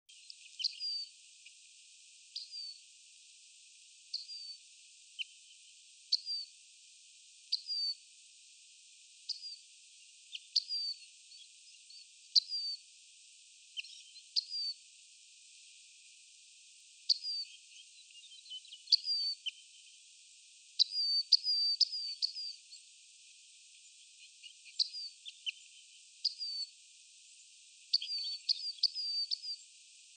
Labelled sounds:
Rock Wren (Salpinctes obsoletus)
- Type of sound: call
- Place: Idaho (near Blackfoot), Bonneville County, Idaho, United States
- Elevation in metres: 1600
- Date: 2017-05-06 11:44
- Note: Edited: Using Raven Lite, I filtered out background noise (airplanes & highway) from above and below the Rock Wren call. Habitat: lava fields, collapsed lava tubes, green rabbitbrush, wyoming sagebrush and utah juniper were the dominant shrub species. Forbs known included lomatium and primrose. Behavior: Actively foraging around a collapsed lava tube, darting in and out of broken lava rocks while calling. Occasionally took breaks to sing atop utah juniper, rocky outcrops, and dead snags. Plumage: Distant views, pale buffy front, deep knee-bends. Sex: Unknown Weather: Overcast and cool, very light precipitation for about 3 minutes